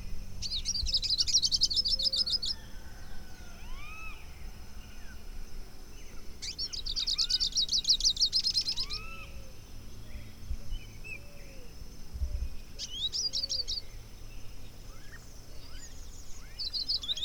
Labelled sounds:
Hooded Siskin (Spinus magellanicus)
- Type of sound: song